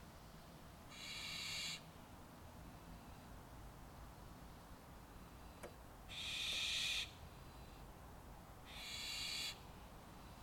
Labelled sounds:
Western Barn Owl (Tyto alba)